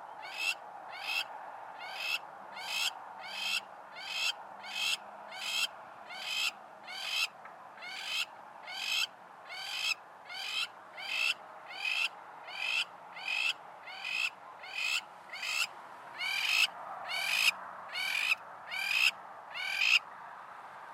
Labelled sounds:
Crowned Lapwing (Vanellus coronatus)
- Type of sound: alarm call